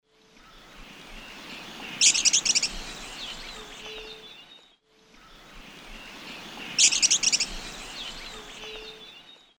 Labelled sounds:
Amazilia Hummingbird (Amazilis amazilia)
- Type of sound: alarm call
- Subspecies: dumerilii
- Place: Manabí: E of Puerto Cayo, Ecuador
- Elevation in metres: 320